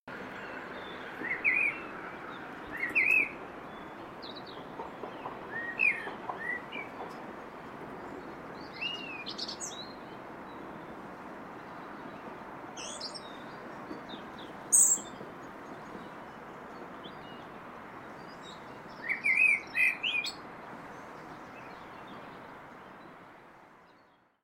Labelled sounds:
Common Blackbird (Turdus merula)
- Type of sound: song
- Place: Poitiers, Vienne, Nouvelle-Aquitaine, France
- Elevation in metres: 110
- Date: 2020-02-05 18:30
- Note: A short winter song